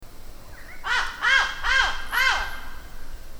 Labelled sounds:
White-billed Crow (Corvus woodfordi)
- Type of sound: call
- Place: Isabel Island - 500m sw of Tiratonga village, Solomon Islands
- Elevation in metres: 500
- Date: 2015-09-22 07:44